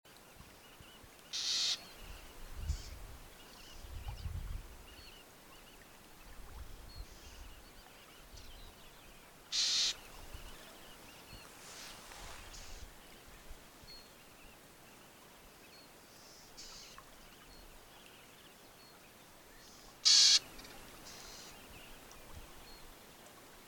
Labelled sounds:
Paddyfield Warbler (Acrocephalus agricola)
- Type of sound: call
- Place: Kyzylkol Lake, Kazakhstan
- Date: 2009-05-06 10:00